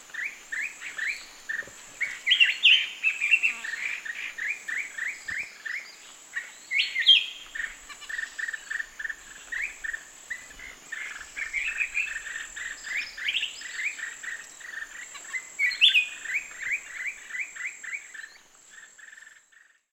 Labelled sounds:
Black-crested Bulbul (Rubigula flaviventris)